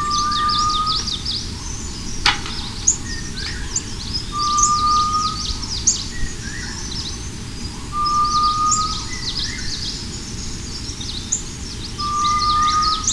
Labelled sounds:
Rufous-throated Partridge (Arborophila rufogularis)
- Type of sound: song